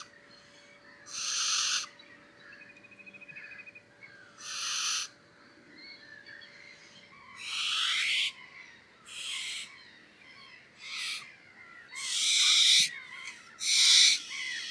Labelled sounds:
Western Barn Owl (Tyto alba)